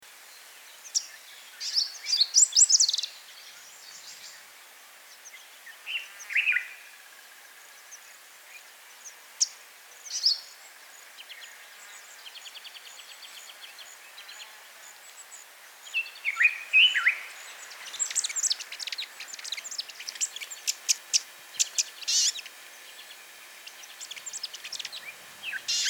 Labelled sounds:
White-bellied Sunbird (Cinnyris talatala)
- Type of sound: two males interacting
- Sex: male
- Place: Mkhuze Game Reserve, Kwazulu-Natal, South Africa
- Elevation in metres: 120
- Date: 2019-11-05 17:12